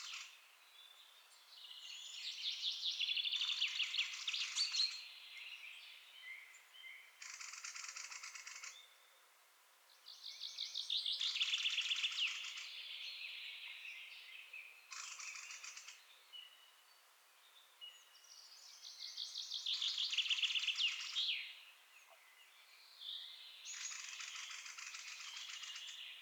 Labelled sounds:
Mistle Thrush (Turdus viscivorus)
- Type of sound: alarm call